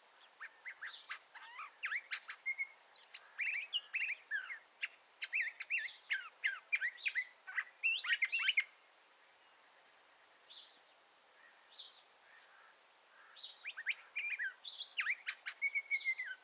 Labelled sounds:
Curve-billed Thrasher (Toxostoma curvirostre)
- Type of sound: song